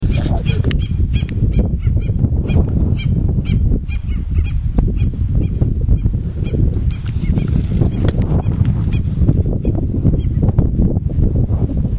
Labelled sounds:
White-backed Stilt (Himantopus melanurus)
- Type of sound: call
- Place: Banhado do Maçarico region, Rio Grande, Rio Grande do Sul, Brazil
- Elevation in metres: 8
- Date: 2012-06-12 10:00